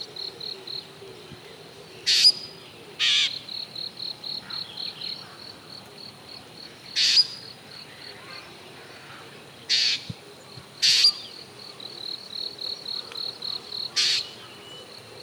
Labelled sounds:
Ashy Drongo (Dicrurus leucophaeus)
- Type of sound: song